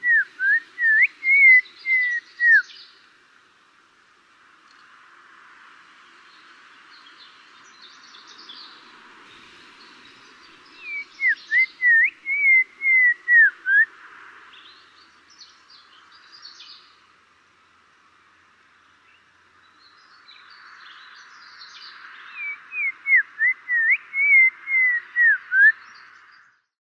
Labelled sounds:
Black-crowned Tchagra (Tchagra senegalus)
- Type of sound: song